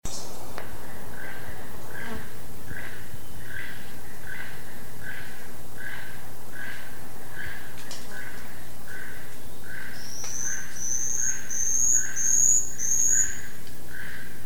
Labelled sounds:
Eye-ringed Flatbill (Rhynchocyclus brevirostris)
- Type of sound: song
- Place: Monteverde, Costa Rica
- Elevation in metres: 1450
- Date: 2001-03-29 6:00
- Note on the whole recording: Unseen, about 4 m up in dry streambed with second growth. Responding to playback. Not sure what to make of this vocalization: it sounds to me much like Tolmomyias sulphurescens cinereiceps, but this voice seems to agree with recordings for the present species on the Macaulay Library page. Yet, here on X-c, there are no other cuts like it. Is this a case of misidentifying Tolmomyias?